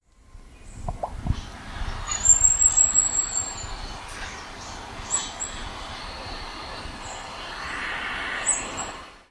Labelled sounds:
Red-banded Fruiteater (Pipreola whitelyi)
- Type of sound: call
- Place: La Escalera, Bolívar, Venezuela
- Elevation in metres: 1400
- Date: 2015-02-11 08:00